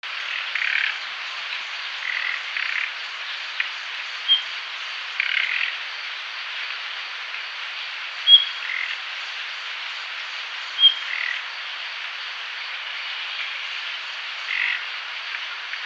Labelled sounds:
Common Nightingale (Luscinia megarhynchos)
- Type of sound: call
- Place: Parc national de Bamako, Mali
- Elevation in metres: 360
- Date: 2015-10-10 07:43